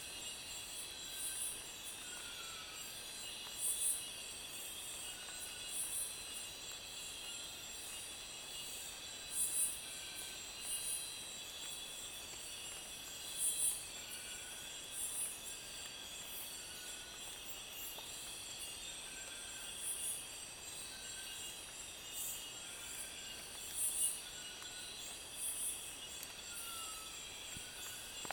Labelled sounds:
Bornean Frogmouth (Batrachostomus mixtus)
- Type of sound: call
- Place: Paya Maga, Malaysia
- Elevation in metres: 870
- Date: 2018-05-04 19:30